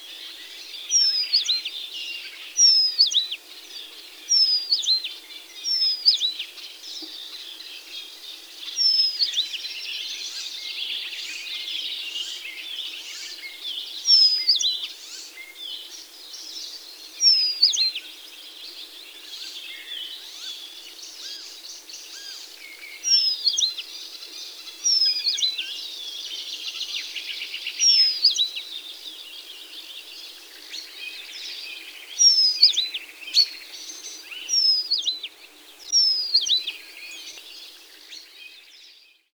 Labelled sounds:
Eurasian Penduline Tit (Remiz pendulinus)